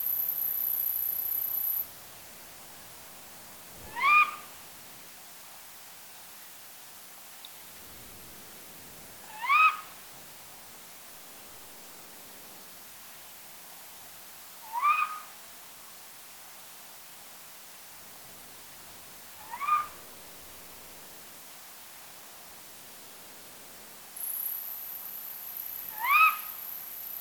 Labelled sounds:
Boreal Owl (Aegolius funereus)
- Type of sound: call